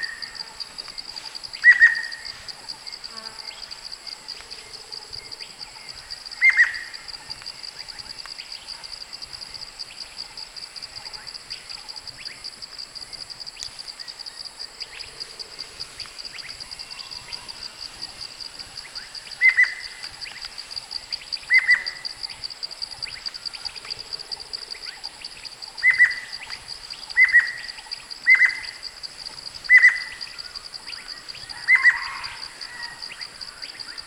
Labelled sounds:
Greater Necklaced Laughingthrush (Pterorhinus pectoralis)
- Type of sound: song